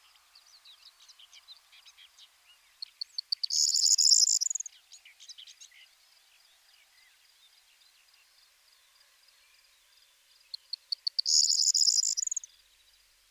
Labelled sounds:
Corn Bunting (Emberiza calandra)
- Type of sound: song